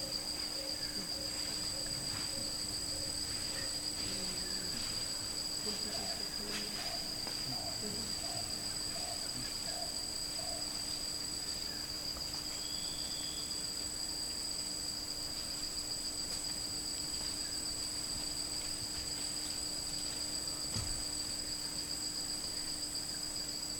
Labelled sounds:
Scarlet-crowned Barbet (Capito aurovirens)